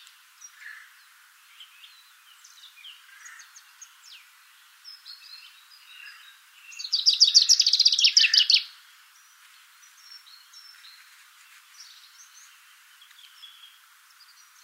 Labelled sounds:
Common Chaffinch (Fringilla coelebs)
- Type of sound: song